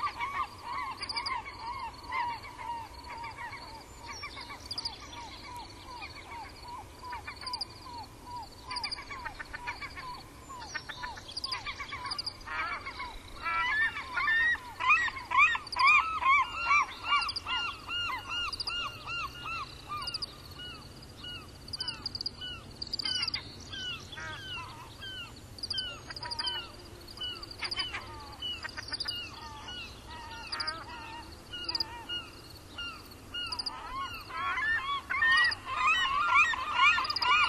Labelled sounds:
Glaucous-winged Gull (Larus glaucescens)
- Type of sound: call